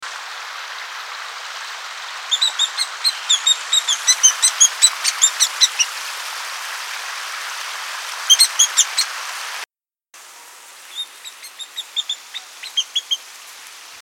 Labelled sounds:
Virginia Rail (Rallus limicola)
- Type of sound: call
- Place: Minnesota Valley NWR, Bass Ponds, Hennepin, Minnesota, United States
- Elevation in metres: 220
- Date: 2012-10-13 08:21
- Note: Based on forum feedback and comparison to other recordings, I'm convinced this was a Virginia Rail. Original comments retained below: Unknown bird calling from either within the cattails, or from behind the cattails out of sight on the mudflats. I heard this call twice during the time that I was here. The call appeared to come from the exact same spot that I had seen a Virginia Rail earlier, but it doesn't sound like any Virginia Rail vocalization that I know. Also present at that location foraging in the mudflats around a beaver dam: American Pipit, Killdeer, Wilson's Snipe, Nelson's Sparrow, Myrtle Warbler, Song and Swamp Sparrow, Rusty Blackbird, etc